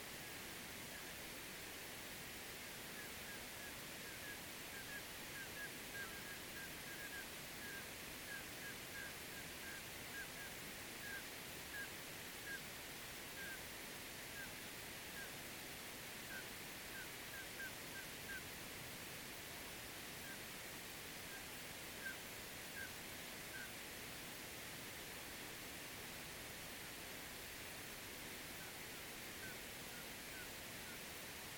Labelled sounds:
Common Scoter (Melanitta nigra)
- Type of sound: flight call, nocturnal flight call
- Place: Great Britain Sheffield, South Yorkshire, England, United Kingdom
- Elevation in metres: 80
- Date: 2021-10-09 22:30
- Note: Recorded on AudioMoth